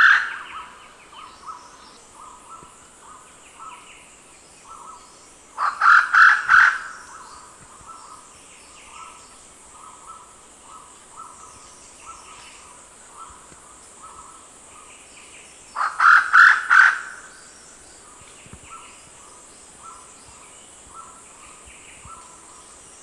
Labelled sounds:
Grey Peacock-Pheasant (Polyplectron bicalcaratum)
- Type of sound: call